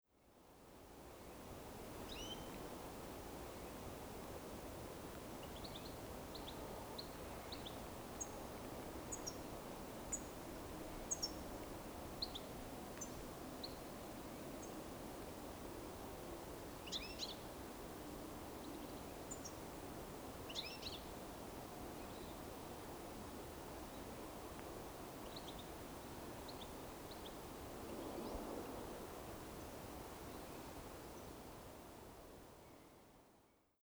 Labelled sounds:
European Goldfinch (Carduelis carduelis)
- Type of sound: call, flight call
- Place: Naturpark Stromberg-Heuchelberg, Baden-Württemberg, Germany
- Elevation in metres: 360
- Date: 2015-12-08
- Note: Single bird in tree tops. Deciduous forest. Afternoon. Cut 2 of 2